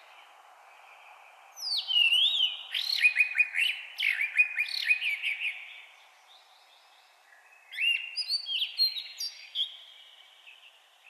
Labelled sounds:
Chinese Blackbird (Turdus mandarinus)